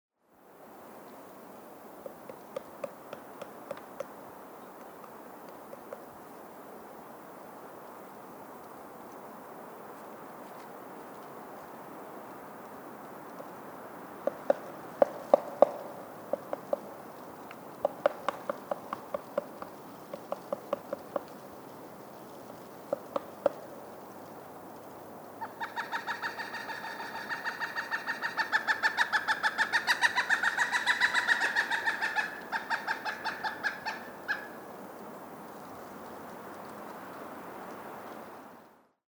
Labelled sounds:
Pileated Woodpecker (Dryocopus pileatus)
- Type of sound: call
- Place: Forest Road 152 area, off of Gunflint Trail, Superior National Forest (near Grand Marais), Cook County, Minnesota, United States
- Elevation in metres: 550
- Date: 2014-10-24 15:28
- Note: perhaps it called when it noticed me